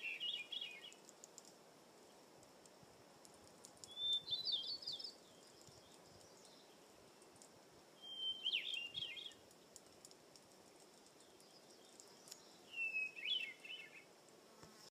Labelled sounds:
Hermit Thrush (Catharus guttatus)
- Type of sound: song